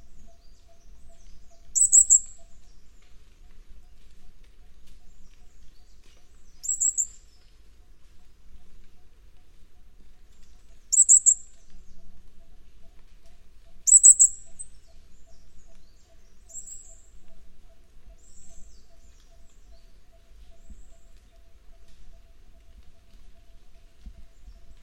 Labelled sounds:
Vernal Hanging Parrot (Loriculus vernalis)
- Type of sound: call